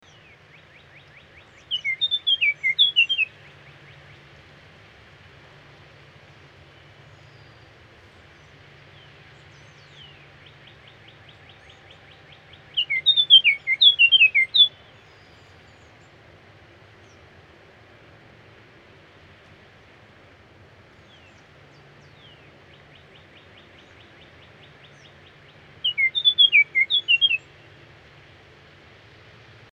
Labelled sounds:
Baltimore Oriole (Icterus galbula)
- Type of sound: song
- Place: Memphis, Shelby County, Tennessee, United States
- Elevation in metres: 70
- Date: 2016-04-22 10:30
- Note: Heard singing in large cottonwood tree next to the MS River